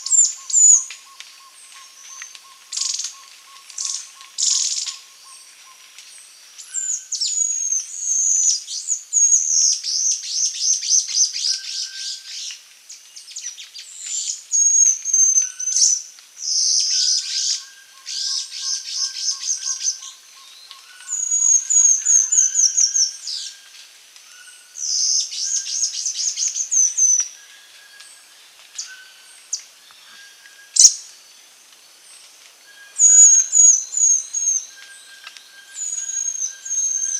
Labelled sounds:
White-eyed Stipplethroat (Epinecrophylla leucophthalma)